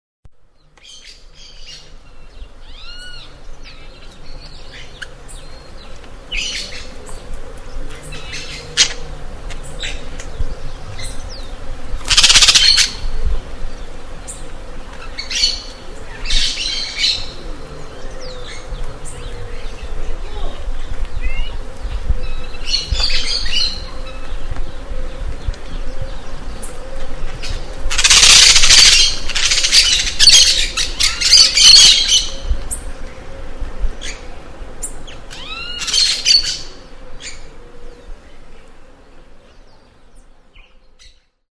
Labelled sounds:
Yellow-chevroned Parakeet (Brotogeris chiriri)
- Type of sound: call
- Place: Rio do Peixe, Socorro, Sao Paulo state, Brazil
- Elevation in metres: 800
- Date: 2011-05-26 08:35